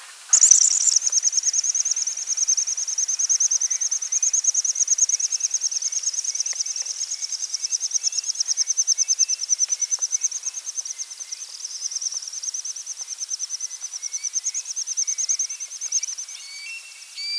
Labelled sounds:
Little Bustard (Tetrax tetrax)
- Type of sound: flight call, wing noise
- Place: Bezouce, Gard, Occitanie, France
- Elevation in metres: 70
- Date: 2017-04-10 20:00